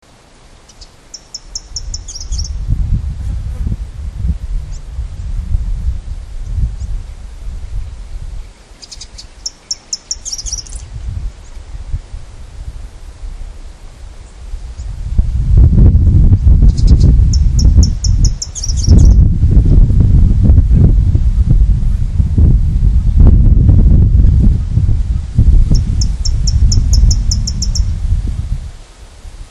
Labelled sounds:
Black-bellied Sunbird (Cinnyris nectarinioides)
- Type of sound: song
- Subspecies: nectarinioides
- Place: Sagala Lodge, Tsavo West, Kenya
- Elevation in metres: 540
- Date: 2011-01-26 16:00
- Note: males song